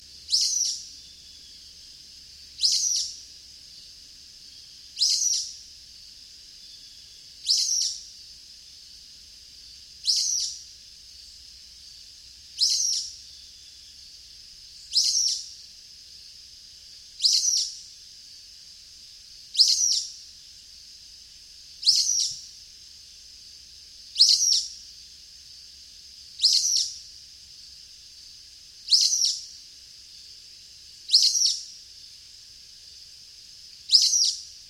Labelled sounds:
Sulphur-bellied Flycatcher (Myiodynastes luteiventris)
- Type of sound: song
- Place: Camino al Parque la Estanzuela, Mexico
- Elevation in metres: 650
- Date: 2017-07-24 07:00